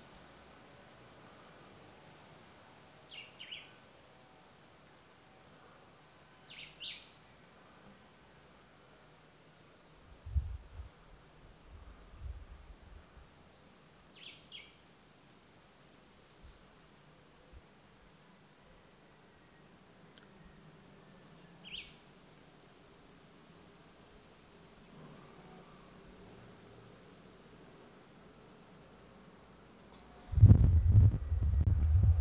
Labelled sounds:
Black-whiskered Vireo (Vireo altiloquus)
- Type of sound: song